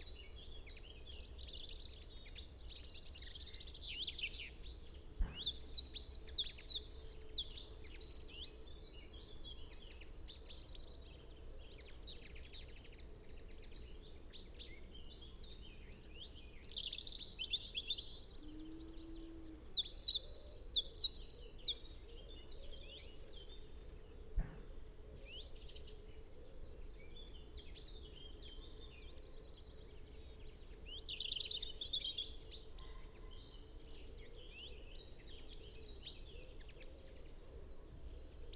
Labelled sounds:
Common Chiffchaff (Phylloscopus collybita)
- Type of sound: song